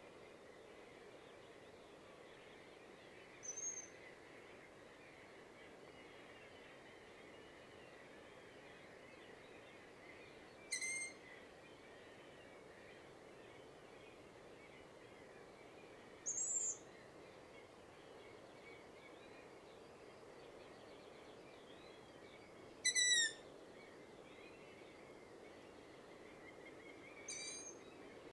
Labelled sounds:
Long-eared Owl (Asio otus)